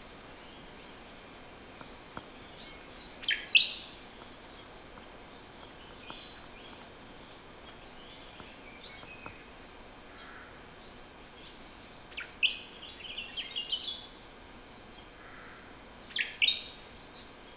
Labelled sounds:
Omao (Myadestes obscurus)
- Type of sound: call